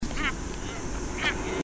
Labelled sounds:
Steppe Eagle (Aquila nipalensis)
- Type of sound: call
- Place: Chhapar, Churu, Rajasthan, India
- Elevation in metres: 300
- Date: 2012-11-08 09:30